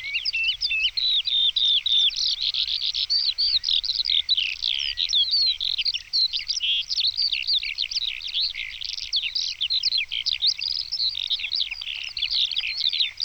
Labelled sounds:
Eurasian Skylark (Alauda arvensis)
- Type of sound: song